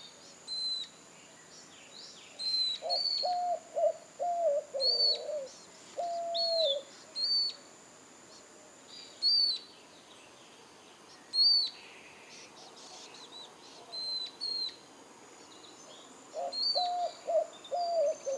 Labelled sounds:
Northern Beardless Tyrannulet (Camptostoma imberbe)